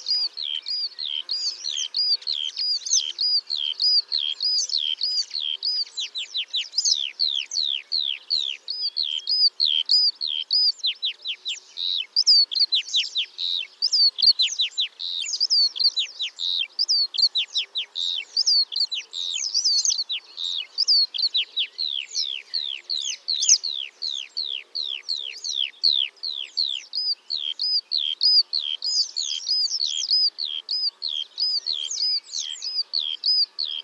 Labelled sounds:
Eurasian Skylark (Alauda arvensis)
- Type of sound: song